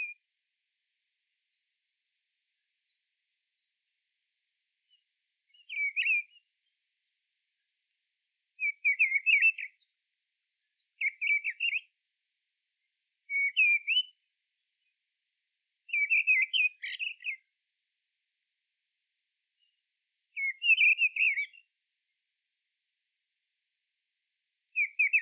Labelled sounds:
Mistle Thrush (Turdus viscivorus)
- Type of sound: song